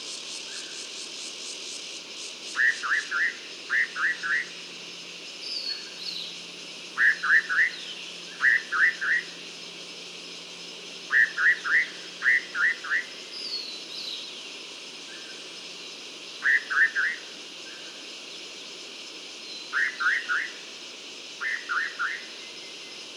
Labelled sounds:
Taiwan Scimitar Babbler (Pomatorhinus musicus)
- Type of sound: call